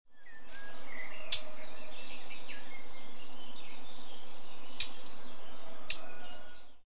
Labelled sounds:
Blyth's Reed Warbler (Acrocephalus dumetorum)
- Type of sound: call
- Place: Kruglany, Podlaskie Voivodeship, Poland
- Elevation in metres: 150
- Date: 2019-06-03 13:00
- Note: recorded with Wildlife Acoustics SM4